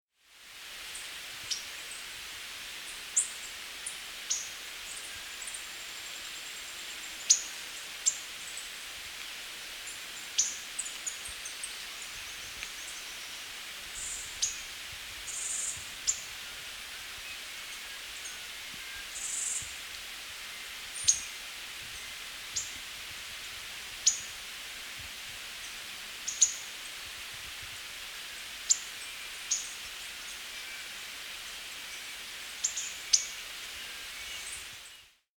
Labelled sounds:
Grey-hooded Bush Tanager (Cnemoscopus rubrirostris)
- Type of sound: call
- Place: R.N. Rio Blanco, Caldas, Colombia
- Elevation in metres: 2600
- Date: 2009-12-29 11:30